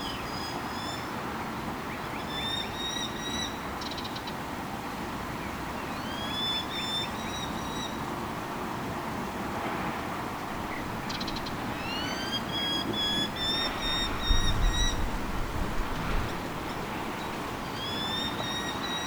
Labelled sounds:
Eurasian Hobby (Falco subbuteo)